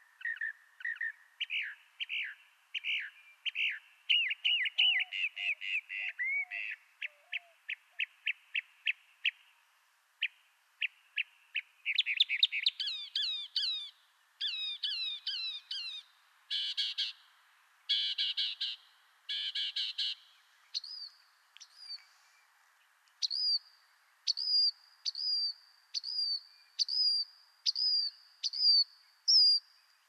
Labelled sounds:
Northern Mockingbird (Mimus polyglottos)
- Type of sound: song